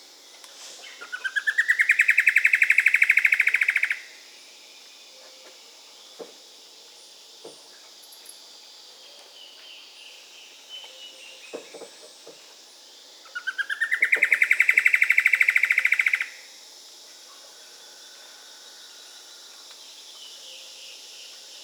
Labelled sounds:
Plumbeous Antbird (Myrmelastes hyperythrus)
- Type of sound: song
- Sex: male
- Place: Reserva Natural Palmarí, Rio Javarí, AM, Brazil
- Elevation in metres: 80
- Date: 2019-01-12 09:30